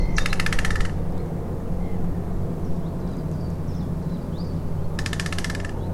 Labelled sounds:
Great Spotted Woodpecker (Dendrocopos major)
- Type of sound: drumming
- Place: Antwerpen, Antwerpen, Vlaams Gewest, Belgium
- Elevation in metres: 0
- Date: 2015-04-12 10:00